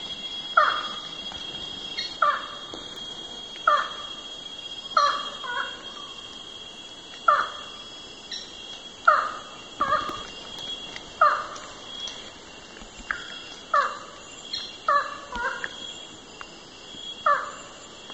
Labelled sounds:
Cryptic Forest Falcon (Micrastur mintoni)
- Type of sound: call
- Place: Cristalino Jungle Lodge, MT, Brazil
- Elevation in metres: 260
- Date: 2017-09-04 10:00